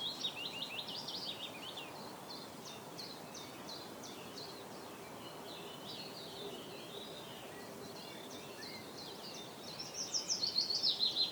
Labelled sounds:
Willow Warbler (Phylloscopus trochilus)
- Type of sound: song